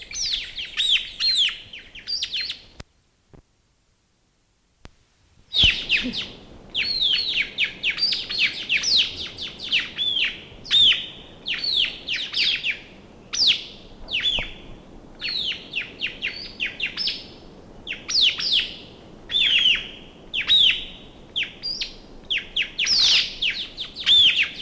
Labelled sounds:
White-capped Tanager (Sericossypha albocristata)
- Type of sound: song